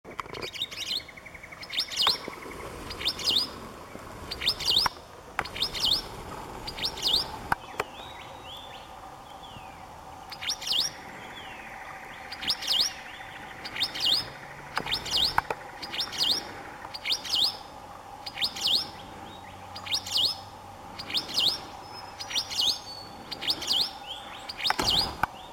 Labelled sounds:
White-eared Monarch (Carterornis leucotis)
- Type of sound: call
- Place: Armstrong Creek, Moreton Bay Regional, Queensland, Australia
- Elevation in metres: 60
- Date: 2016-09-09 15:00
- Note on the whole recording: Attracted a male by 'pishing' (or 'squeaking'), surprisingly it sat on a upright-stick less than 2m from me and displayed his feelings